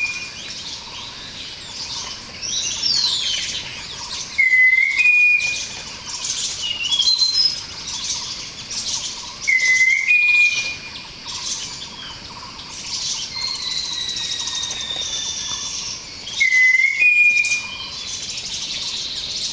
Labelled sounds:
Marbled Wren-Babbler (Turdinus marmoratus)
- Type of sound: song